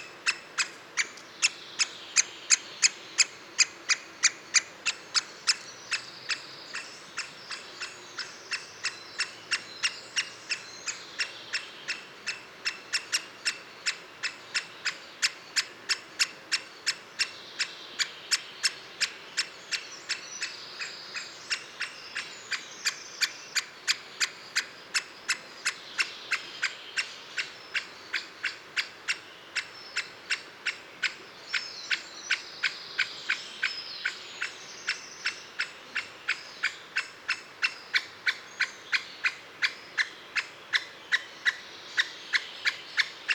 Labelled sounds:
Great Spotted Woodpecker (Dendrocopos major)
- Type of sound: alarm call